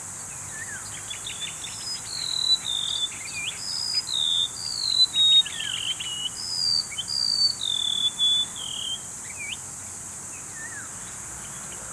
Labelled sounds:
Golden-bellied Gerygone (Gerygone sulphurea)
- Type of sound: song
- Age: adult
- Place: Rear View Lake (near Santa Rosa), Laguna, Calabarzon, Philippines
- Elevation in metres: 100
- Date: 2023-06-27 06:30